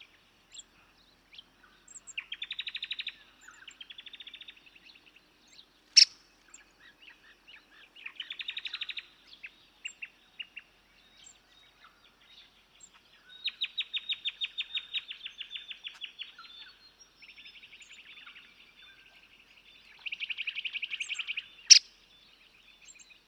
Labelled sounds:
New Caledonian Thicketbird (Cincloramphus mariae)
- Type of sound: call